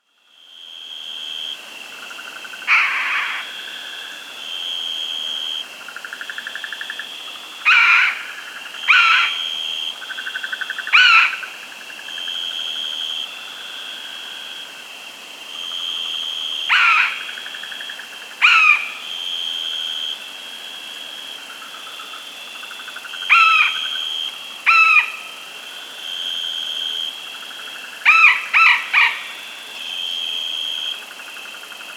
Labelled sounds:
Australian Owlet-nightjar (Aegotheles cristatus)
- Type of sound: call
- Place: Mutawintji National Park, New South Wales, Australia
- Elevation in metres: 220
- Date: 2016-09-07 22:00
- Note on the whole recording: Various rasps and shrieks